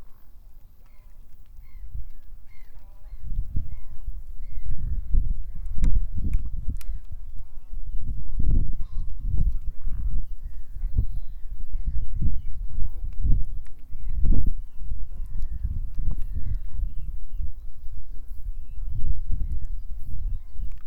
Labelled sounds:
Mute Swan (Cygnus olor)
- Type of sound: call